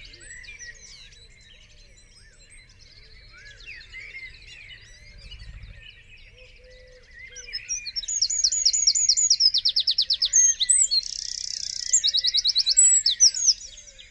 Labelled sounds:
Eurasian Wren (Troglodytes troglodytes)
- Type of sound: song